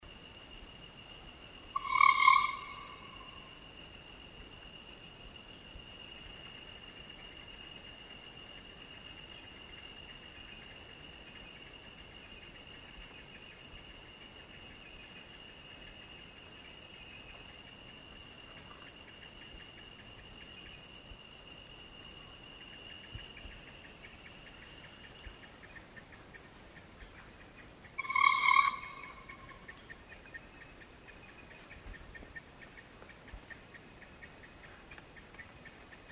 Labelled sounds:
Rufous-sided Broadbill (Smithornis rufolateralis)
- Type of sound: song
- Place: Ankasa Game Reserve, Ghana
- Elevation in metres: 80
- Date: 2014-03-22 08:30